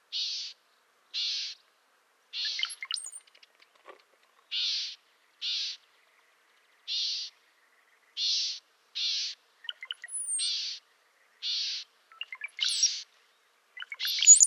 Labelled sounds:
Black-tailed Gnatcatcher (Polioptila melanura)
- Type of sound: scold